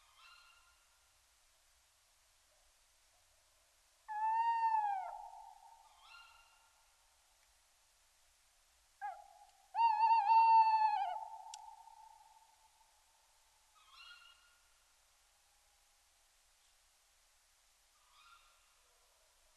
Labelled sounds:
Tawny Owl (Strix aluco)